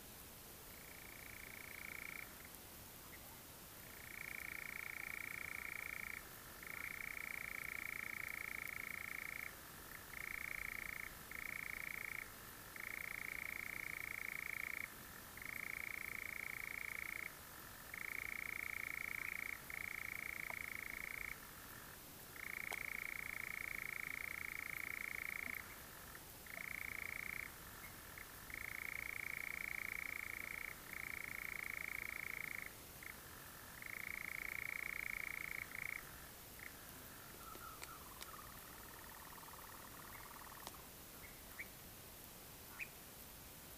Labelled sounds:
European Nightjar (Caprimulgus europaeus)
- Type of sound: song
- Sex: male
- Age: adult
- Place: Great Britain, North Yorkshire, England, United Kingdom
- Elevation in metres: 200
- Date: 2021-07-10 22:30